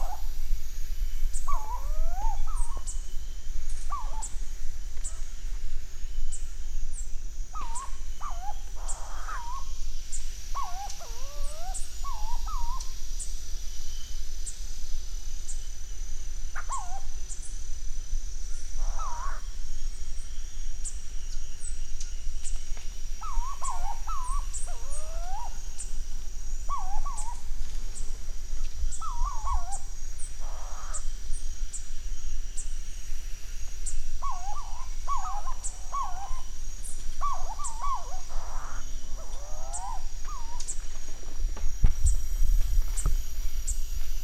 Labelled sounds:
Purple-throated Fruitcrow (Querula purpurata)
- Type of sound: song